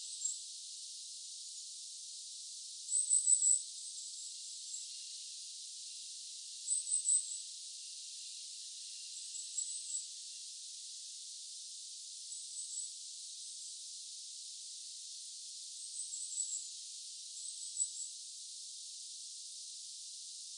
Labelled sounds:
Goldcrest (Regulus regulus)
- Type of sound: call